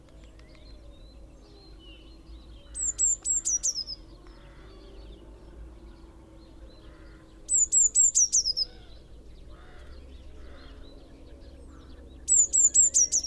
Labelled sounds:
Eurasian Blue Tit (Cyanistes caeruleus)
- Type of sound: song
- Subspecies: obscurus
- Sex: male
- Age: adult
- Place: Ryedale District, (near Helperthorpe), North Yorkshire, England, United Kingdom
- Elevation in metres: 80
- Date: 2021-01-24 08:12
- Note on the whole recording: Blue tit song ... dpa 460s clipped to twigs to Zoom H5 ... taken from extended recording ... background noise